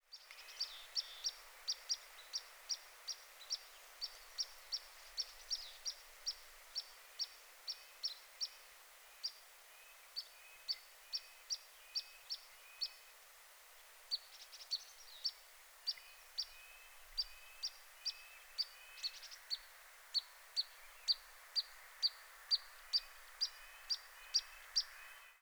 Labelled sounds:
Pygmy Nuthatch (Sitta pygmaea)
- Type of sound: song
- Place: Bryce Canyon City, Garfield County, Utah, United States
- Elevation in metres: 2400
- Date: 2024-04-15 08:25